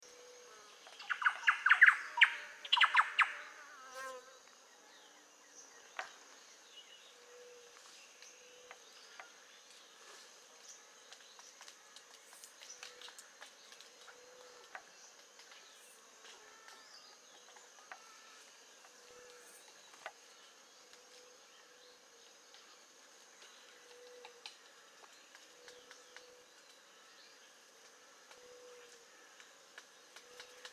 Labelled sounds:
Thrush-like Wren (Campylorhynchus turdinus)
- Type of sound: duet, song
- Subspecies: unicolor
- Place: RN Chuchini, Beni Department, Bolivia
- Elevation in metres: 150
- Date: 2021-11-08 07:20